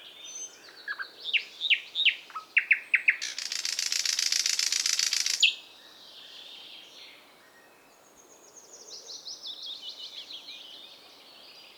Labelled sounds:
Thrush Nightingale (Luscinia luscinia)
- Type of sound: song